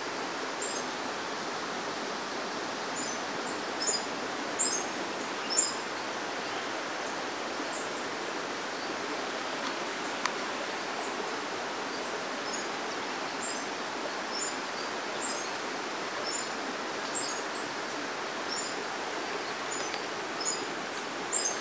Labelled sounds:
Streak-necked Flycatcher (Mionectes striaticollis)
- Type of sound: song